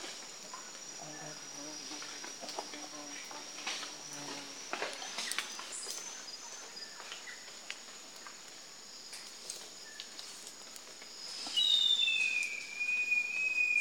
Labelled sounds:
Pale-faced Bare-eye (Phlegopsis borbae)
- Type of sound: song